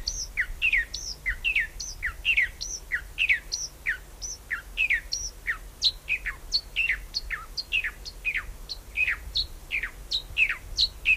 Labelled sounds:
Bahama Mockingbird (Mimus gundlachii)
- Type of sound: song